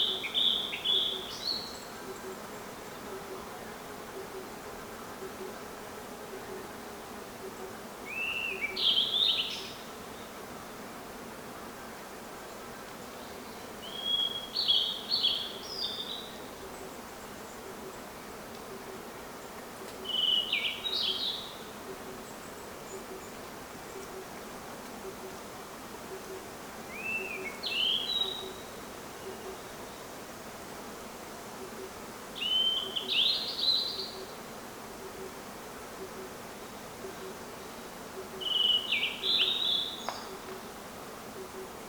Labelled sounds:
Yellow-rumped Flycatcher (Ficedula zanthopygia)
- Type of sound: song